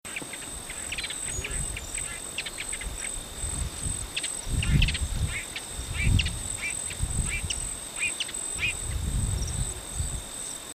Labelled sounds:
Sharp-tailed Grass Tyrant (Culicivora caudacuta)
- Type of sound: song
- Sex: female, male
- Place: Brasilia, Federal District, Brazil
- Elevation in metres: 1100
- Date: 2013-11-07 17:00